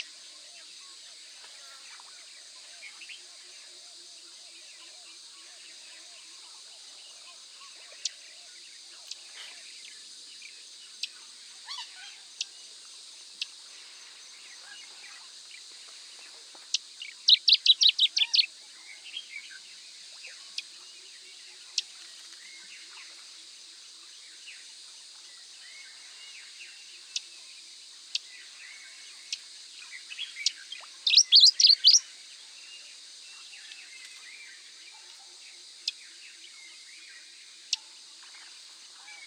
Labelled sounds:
Dusky Warbler (Phylloscopus fuscatus)
- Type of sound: subsong